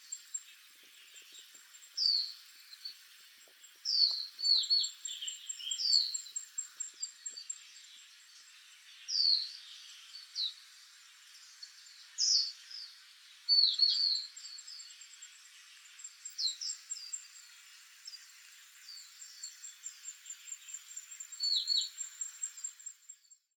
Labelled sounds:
Yellow-bellied Prinia (Prinia flaviventris)